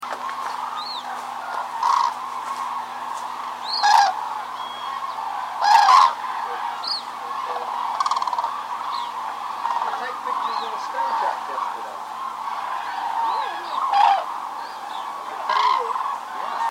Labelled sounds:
Common Crane (Grus grus)
- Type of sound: call
- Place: HaGalil HaElyon, North District, Israel
- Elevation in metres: 60
- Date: 2013-11-14